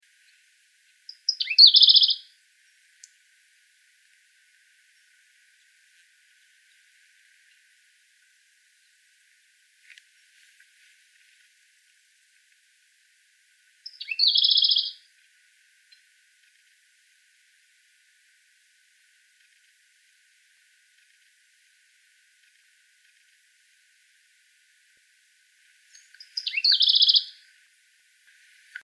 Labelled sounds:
Yellow-streaked Warbler (Phylloscopus armandii)
- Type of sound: song
- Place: Wuling Shan Nature Reserve, Hebei Province, China
- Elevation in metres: 1800
- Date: 2021-06-18 17:57